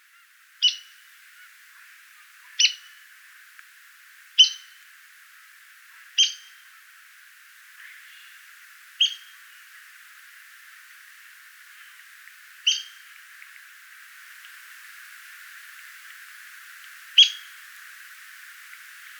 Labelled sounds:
Arizona Woodpecker (Leuconotopicus arizonae)
- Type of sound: call
- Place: Ramsey Canyon Preserve, Cochise County, Arizona, United States
- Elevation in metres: 1700
- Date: 2020-01-23 11:00